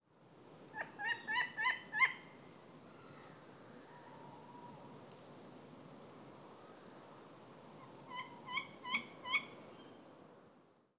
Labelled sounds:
Tawny Owl (Strix aluco)
- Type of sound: call
- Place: Maashorst - Beekdal, Netherlands
- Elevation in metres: 20
- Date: 2014-09-27 20:26